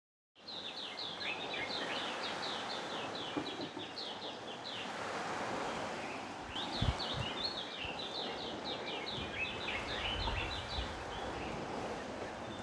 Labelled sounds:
Green White-eye (Zosterops stuhlmanni)
- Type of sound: song
- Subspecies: stuhlmanni
- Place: Rubondo island NP, Tanzania
- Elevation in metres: 1117
- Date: 2019-10-09 07:34